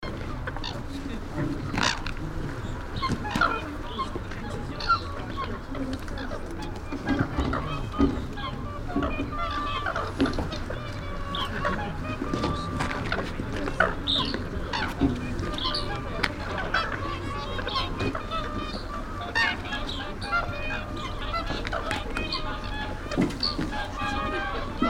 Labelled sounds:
Red-crowned Crane (Grus japonensis)
- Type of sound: call
- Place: Kushiro, Japan
- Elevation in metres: 40
- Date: 2008-02-25 14:15